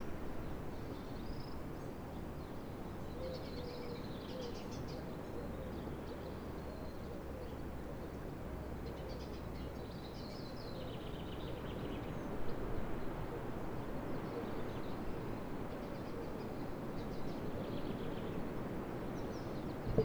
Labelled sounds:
Eurasian Collared Dove (Streptopelia decaocto)
- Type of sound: song
- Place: Santo António, Portugal
- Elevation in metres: 20
- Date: 2023-03-25 09:29